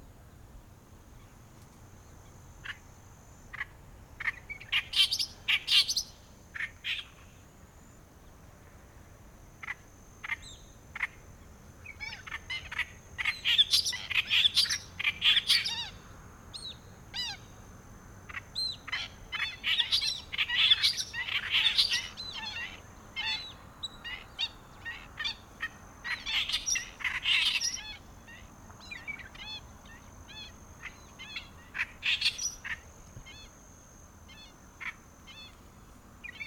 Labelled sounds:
Clamorous Reed Warbler (Acrocephalus stentoreus)
- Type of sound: song